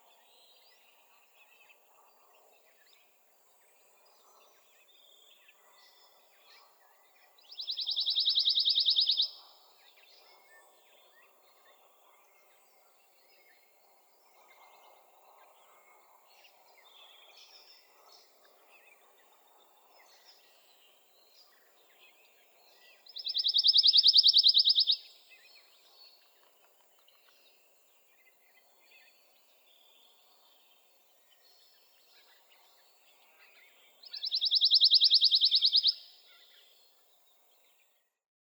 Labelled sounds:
Pine Warbler (Setophaga pinus)
- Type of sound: song